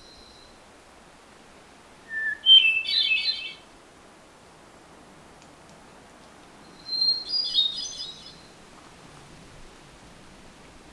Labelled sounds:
Hermit Thrush (Catharus guttatus)
- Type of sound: song